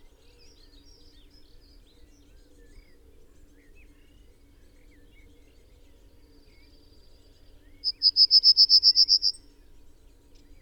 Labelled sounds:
Yellowhammer (Emberiza citrinella)
- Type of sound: song